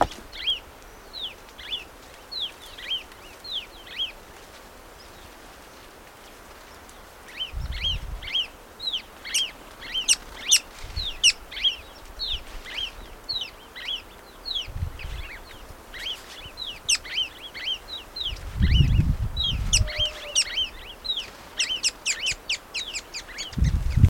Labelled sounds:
Nightingale Island Finch (Nesospiza questi)
- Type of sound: call
- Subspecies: questi
- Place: Nightingale Island, United Kingdom
- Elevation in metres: 190
- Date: 2016-04-10 10:00